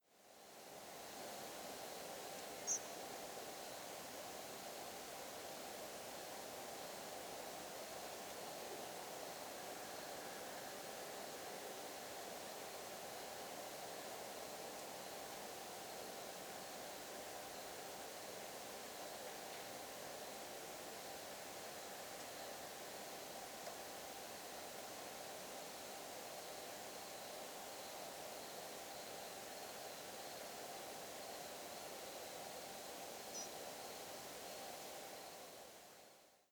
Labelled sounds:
Spotted Flycatcher (Muscicapa striata)
- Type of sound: nocturnal flight call
- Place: Tarnos, Landes, Nouvelle-Aquitaine, France
- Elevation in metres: 40
- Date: 2021-05-08 05:15